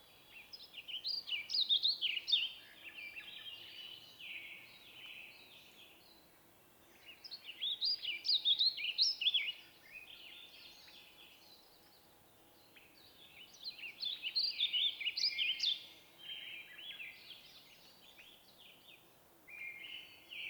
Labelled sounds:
Warbling Vireo (Vireo gilvus)
- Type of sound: song